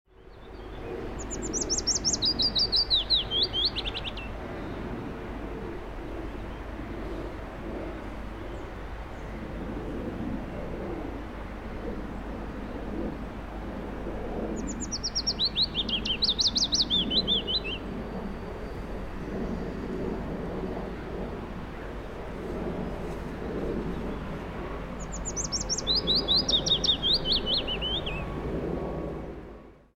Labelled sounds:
Willow Warbler (Phylloscopus trochilus)
- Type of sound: song
- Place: Delta de la Dranse, Haute-Savoie, France
- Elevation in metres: 380
- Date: 2013-05-02